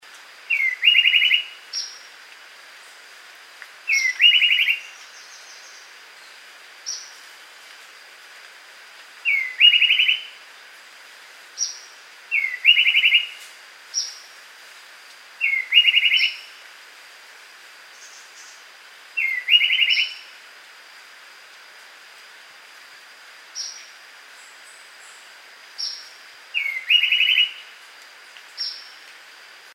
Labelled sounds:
White-breasted Wood Wren (Henicorhina leucosticta)
- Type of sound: song
- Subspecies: hauxwelli
- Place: Cascada de San Rafael, Napo, Ecuador
- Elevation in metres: 1300
- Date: 2007-04-23 07:52